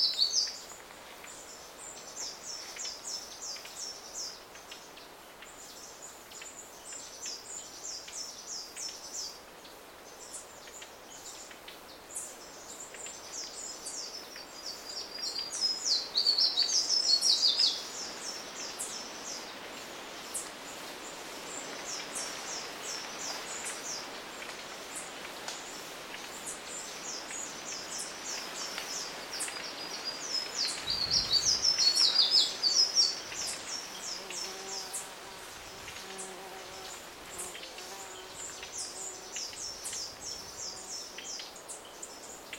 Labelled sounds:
Golden-fronted Whitestart (Myioborus ornatus)
- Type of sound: song